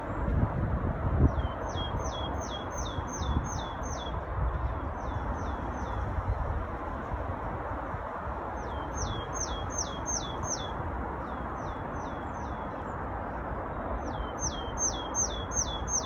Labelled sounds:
Willow Tit (Poecile montanus)
- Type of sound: song
- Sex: male
- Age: adult
- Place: Manchester, Greater Manchester, England, United Kingdom
- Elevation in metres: 0
- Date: 2021-03-26 07:30
- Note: Singing male close by, with another in the background in overcast conditions